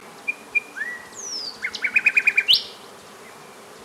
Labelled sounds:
Sinaloa Wren (Thryophilus sinaloa)
- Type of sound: song
- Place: Volcán del Fuego, Jalisco 1200 -, Mexico
- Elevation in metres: 2800
- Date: 2002-03-26 10:30